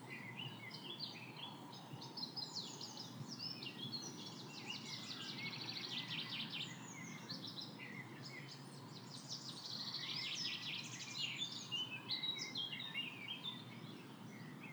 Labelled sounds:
Eurasian Blackcap (Sylvia atricapilla)